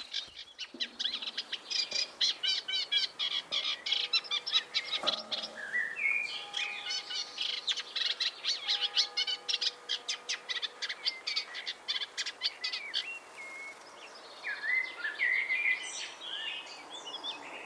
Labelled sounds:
Eurasian Reed Warbler (Acrocephalus scirpaceus)
- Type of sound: song